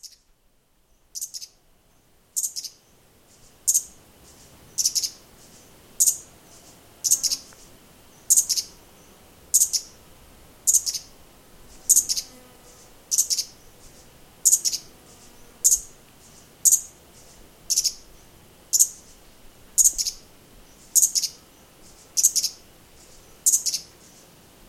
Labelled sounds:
Lesser Violetear (Colibri cyanotus)
- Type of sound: song
- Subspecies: crissalis
- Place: ECOAN Lodge, Abra Patricia, San Martín, Peru
- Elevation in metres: 2300
- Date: 2019-07-21 14:00